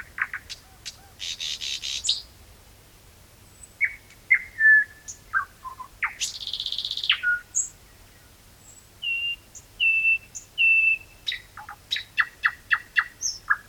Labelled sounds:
Thrush Nightingale (Luscinia luscinia)
- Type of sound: song